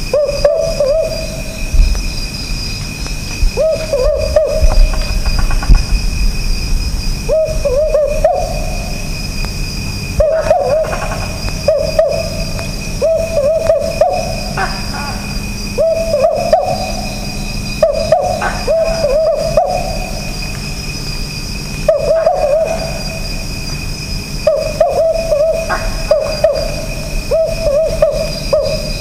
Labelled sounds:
Timor Boobook (Ninox fusca)
- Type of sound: song